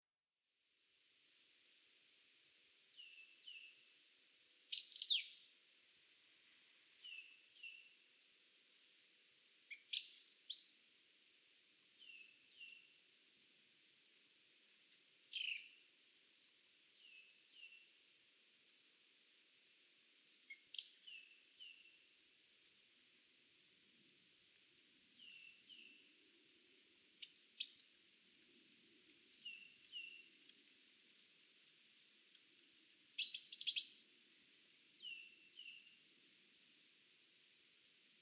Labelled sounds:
Goldcrest (Regulus regulus)
- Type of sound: song
- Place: Hoge Venen, Liège, Belgium
- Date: 2009-03-21